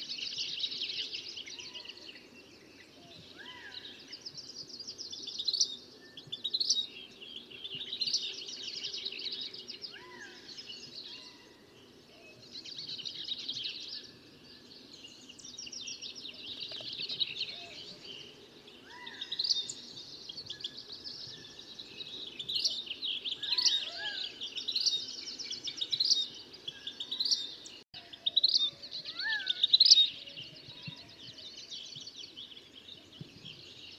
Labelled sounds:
Vermilion Flycatcher (Pyrocephalus obscurus)
- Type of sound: dawn song